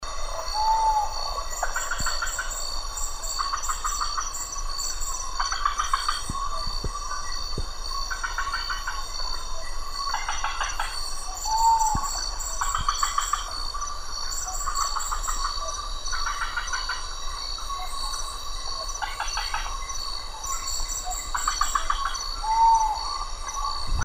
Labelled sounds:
Reddish Scops Owl (Otus rufescens)
- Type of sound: song
- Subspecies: rufescens
- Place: Danum Valley Field Centre, Danum Valley, Sabah, Borneo, Malaysia
- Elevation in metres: 160
- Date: 2008-06-24